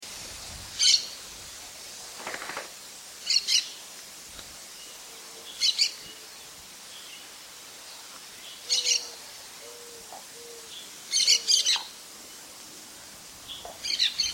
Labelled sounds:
Yellow-chevroned Parakeet (Brotogeris chiriri)
- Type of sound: call
- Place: Campo Mourao, Paraná., Brazil
- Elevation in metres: 600
- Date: 2013-06-22 11:30